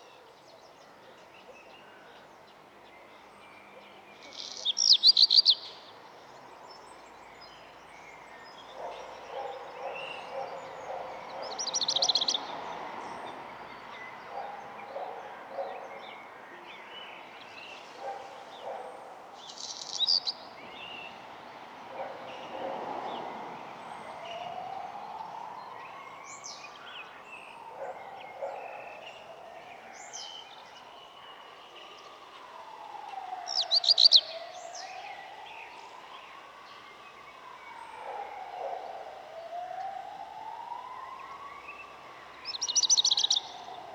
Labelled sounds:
Black Redstart (Phoenicurus ochruros)
- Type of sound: song